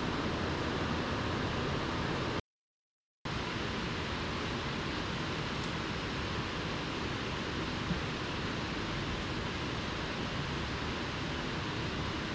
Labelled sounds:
Eurasian Eagle-Owl (Bubo bubo)